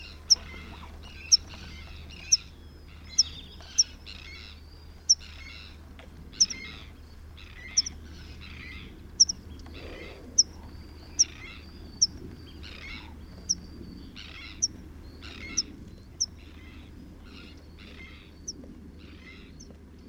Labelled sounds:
Meadow Pipit (Anthus pratensis)
- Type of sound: alarm call
- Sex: male
- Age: adult
- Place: Kråkenabben, Sölvesborg Municipality, Blekinge län, Sweden
- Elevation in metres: 0
- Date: 2020-07-15 08:30